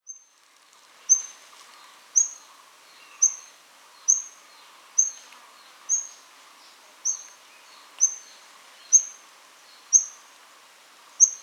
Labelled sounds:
Plain Flowerpecker (Dicaeum minullum)
- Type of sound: song
- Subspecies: olivaceum
- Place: Huay Laeng Royal Project, Wiang Kaen District, Chiang Rai, Thailand
- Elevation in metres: 1100
- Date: 2023-02-11 15:08